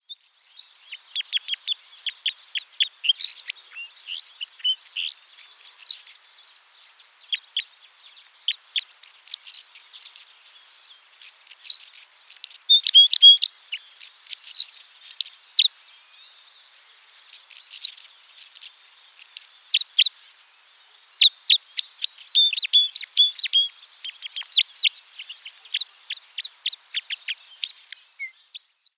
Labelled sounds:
Red Crossbill (Loxia curvirostra)
- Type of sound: song
- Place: Tromsdalen, Verdal, Nord-Trøndelag, Norway
- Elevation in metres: 260
- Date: 2016-02-09 13:00